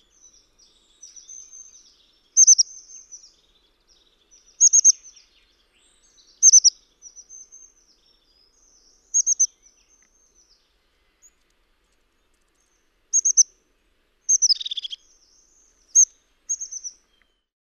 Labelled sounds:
European Crested Tit (Lophophanes cristatus)
- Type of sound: call